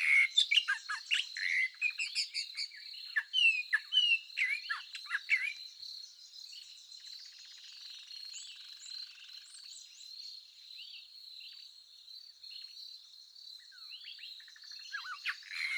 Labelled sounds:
Blue Mockingbird (Melanotis caerulescens)